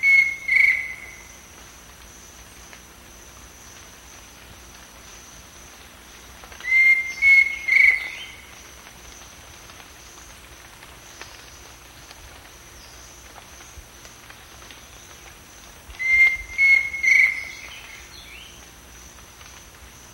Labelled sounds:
Pheasant Cuckoo (Dromococcyx phasianellus)
- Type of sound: song